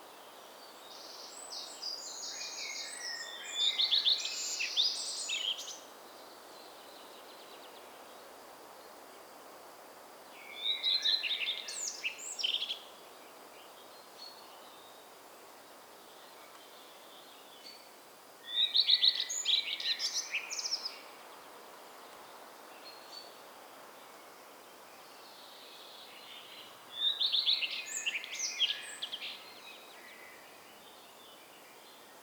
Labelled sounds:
Common Redstart (Phoenicurus phoenicurus)
- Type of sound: song